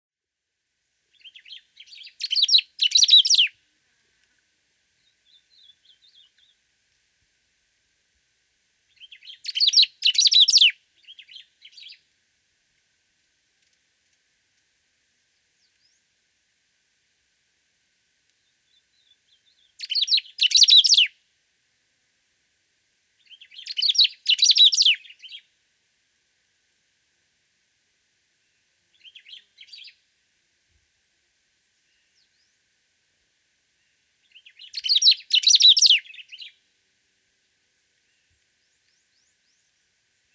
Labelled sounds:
Black-throated Saltator (Saltatricula atricollis)
- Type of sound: song
- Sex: female, male
- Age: adult
- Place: Chapada Diamantina. Pai Inácio/Lençois trail, Brazil
- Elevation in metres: 750
- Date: 2020-04-09 07:00